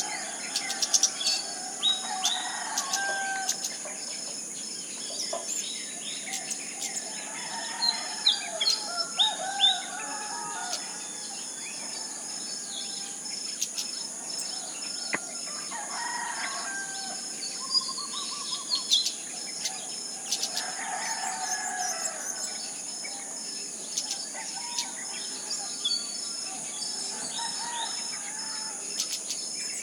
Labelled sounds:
Scarlet-backed Flowerpecker (Dicaeum cruentatum)
- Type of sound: call, song
- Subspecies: nigrimentum
- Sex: male
- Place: Sepilok Forest Edge Resort, Sepilok, Sabah, Borneo, Malaysia
- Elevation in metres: 20
- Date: 2014-04-04 06:46
- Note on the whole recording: Feeding on small fruit, calling and giving song phrases whilst doing so. The second half of this cut is better quality (when the bird moved to within 2m of the microphone)